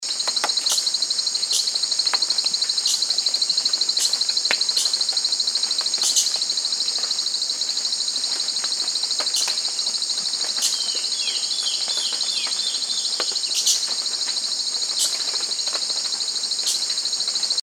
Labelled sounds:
Slate-colored Antbird (Myrmelastes schistaceus)
- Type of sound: call
- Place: Brazil Reserva Natural Palmarí, Rio Javarí, AM, Brazil
- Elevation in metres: 50
- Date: 2007-12-22 09:57